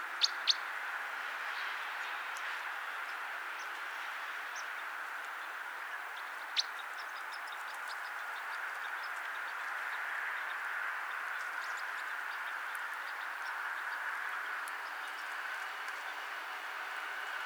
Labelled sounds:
Red Crossbill (Loxia curvirostra)
- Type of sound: call